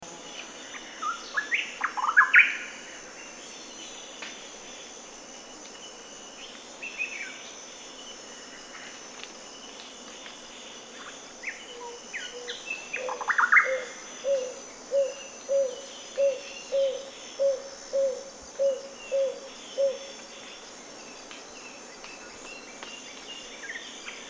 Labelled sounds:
Eastern Nicator (Nicator gularis)
- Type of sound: song
- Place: Mokwazi Forest, nr Chibaka, Nkhata Bay, Northern Region, Malawi
- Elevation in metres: 600
- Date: 2015-12-03 09:01